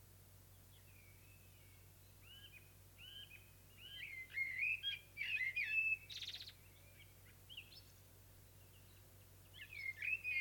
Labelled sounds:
Common Blackbird (Turdus merula)
- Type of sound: dawn song